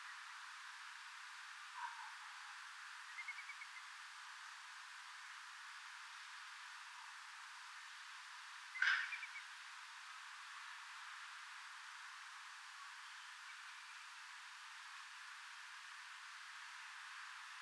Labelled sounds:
Eurasian Whimbrel (Numenius phaeopus)